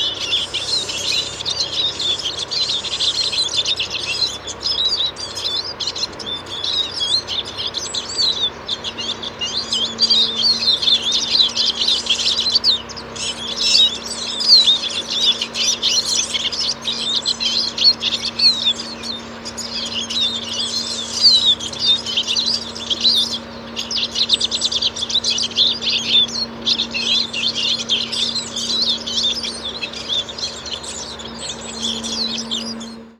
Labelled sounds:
Eurasian Siskin (Spinus spinus)
- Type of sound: song